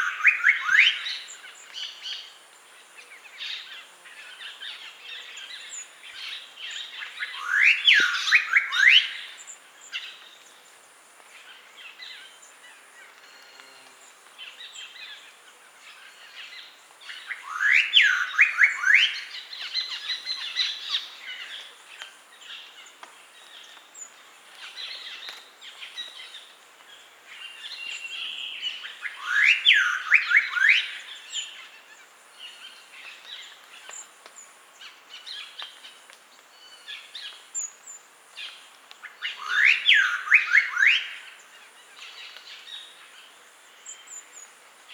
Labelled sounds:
Striated Laughingthrush (Grammatoptila striata)
- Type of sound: song